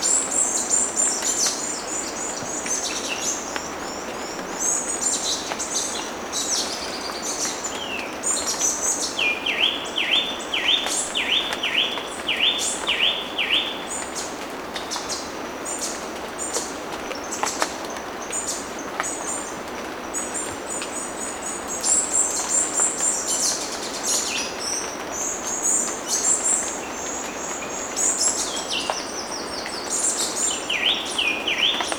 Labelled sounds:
Ochre-breasted Tanager (Chlorothraupis stolzmanni)
- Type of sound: song